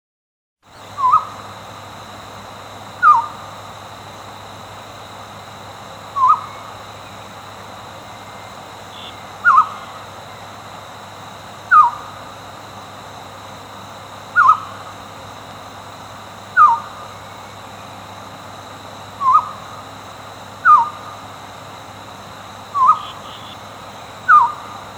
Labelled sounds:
New Guinea Friarbird (Philemon novaeguineae)
- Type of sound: dawn song
- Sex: male
- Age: adult
- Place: Tabubil, Western Province, Papua New Guinea
- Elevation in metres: 550
- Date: 1993-10-10 06:00